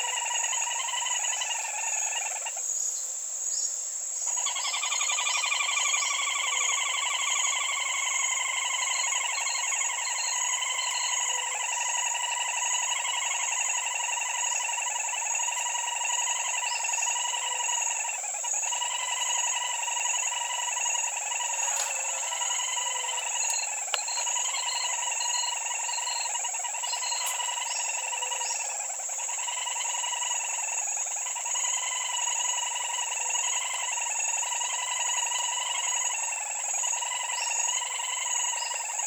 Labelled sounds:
Black-banded Crake (Laterallus fasciatus)
- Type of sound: song